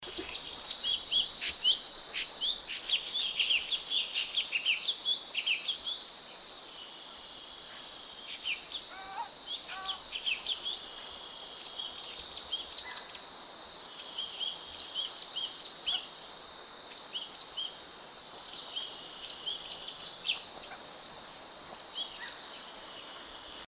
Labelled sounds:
Orange-bellied Leafbird (Chloropsis hardwickii)
- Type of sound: song
- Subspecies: hardwickii
- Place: Sengor, Bhutan
- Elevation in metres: 3000
- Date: 2012-11-13 14:00
- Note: Male singing